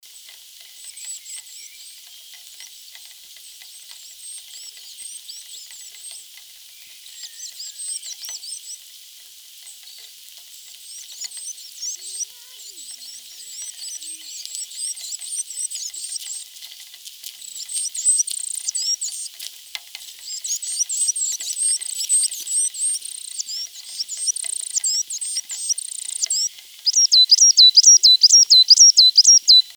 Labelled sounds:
Coal Tit (Periparus ater)
- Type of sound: call
- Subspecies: ater
- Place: Poland Karpacz, jeleniogórski, Dolnoslaskie, Poland
- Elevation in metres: 900
- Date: 2013-05-03 13:42